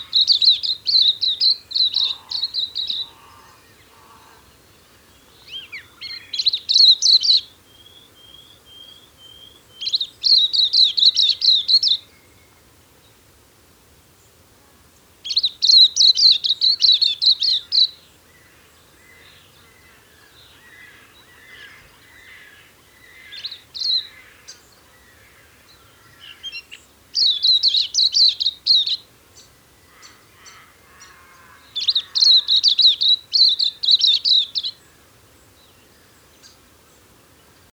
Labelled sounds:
Silvereye (Zosterops lateralis)
- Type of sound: song